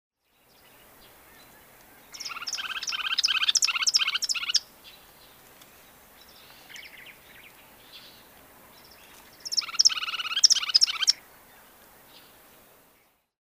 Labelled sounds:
Juniper Titmouse (Baeolophus ridgwayi)
- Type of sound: call
- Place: Red Rock Canyon National Conservation Area, Clark County, Nevada, United States
- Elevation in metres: 1100
- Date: 2018-01-16 07:26